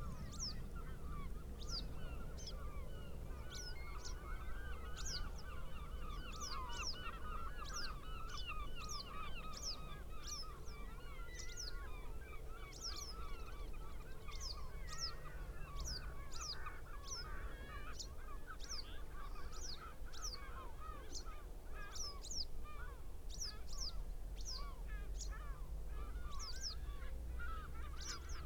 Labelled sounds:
Western Yellow Wagtail (Motacilla flava)